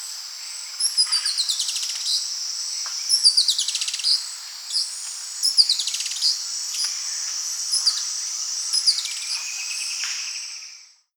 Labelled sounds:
American Pygmy Kingfisher (Chloroceryle aenea)
- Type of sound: song
- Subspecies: aenea
- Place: Sani Lodge, Sucumbíos, Ecuador
- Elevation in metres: 240
- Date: 2019-06-26 09:00